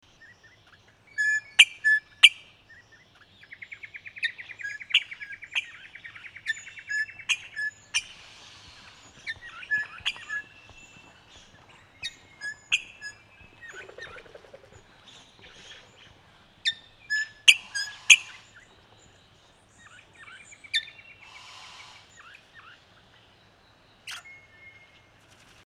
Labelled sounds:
Crimson Rosella (Platycercus elegans)
- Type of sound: call
- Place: O'Reilly's Rainforest Retreat, Lamington National Park, Queensland, Australia
- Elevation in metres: 900
- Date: 2016-01-05 06:00
- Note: calls from a bird perched high in a tall tree near a feeding area by the lodge